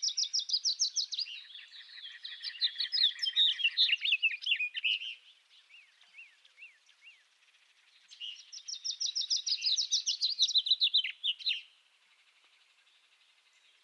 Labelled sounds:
House Finch (Haemorhous mexicanus)